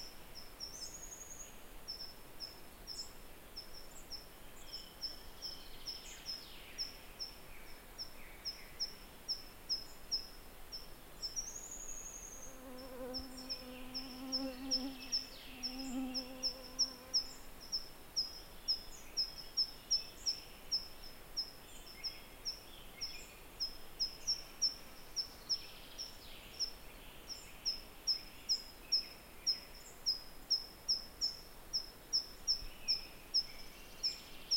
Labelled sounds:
Tree Pipit (Anthus trivialis)
- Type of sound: call